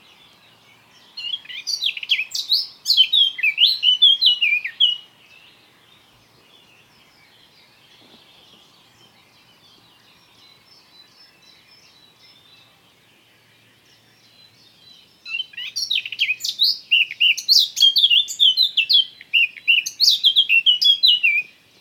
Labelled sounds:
Eurasian Blackcap (Sylvia atricapilla)
- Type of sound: song
- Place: Nasva, Saaremaa Parish, Saare maakond, Estonia
- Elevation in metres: 10
- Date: 2020-06-23 03:53
- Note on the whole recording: Somewhere in the trees, sometimes very melodic